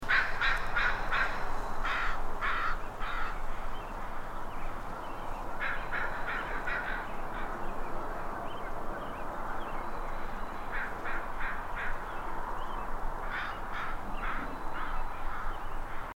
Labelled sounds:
American Crow (Corvus brachyrhynchos)
- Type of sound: call
- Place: Swan Lake, Victoria, Vancouver Island, BC, Canada
- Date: 2013-03-17 07:09